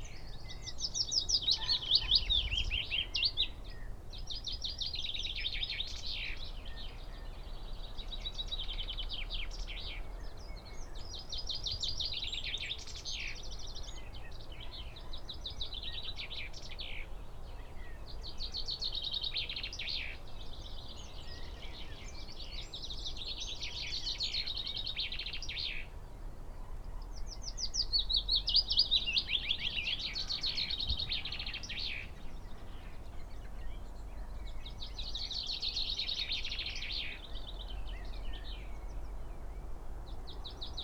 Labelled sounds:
Willow Warbler (Phylloscopus trochilus)
- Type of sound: song